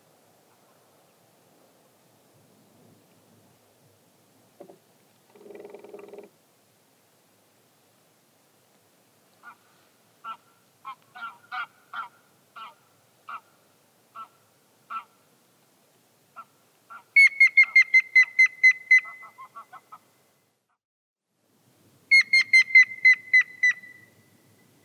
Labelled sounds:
Grey-headed Woodpecker (Picus canus)